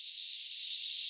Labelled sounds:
Myrtle Warbler (Setophaga coronata)
- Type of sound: flight call
- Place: Sandy Hook, Monmouth Co., NJ, United States
- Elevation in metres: 0
- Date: 2021-12-30 07:30